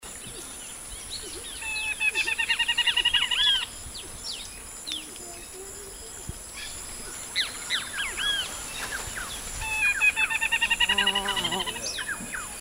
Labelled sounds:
Little Cuckoo (Coccycua minuta)
- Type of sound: song
- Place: Musacarucha, Loreto, Peru
- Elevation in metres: 150
- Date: 2013-06-07 09:00